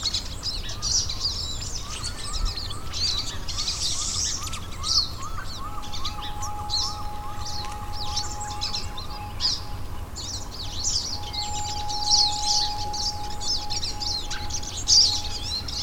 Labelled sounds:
Pine Siskin (Spinus pinus)